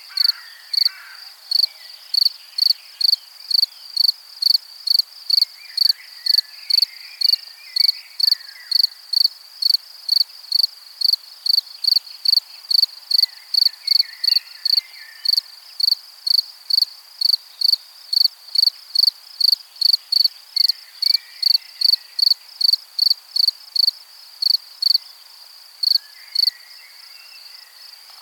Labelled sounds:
Field Cricket (Gryllus campestris)
- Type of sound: courtship song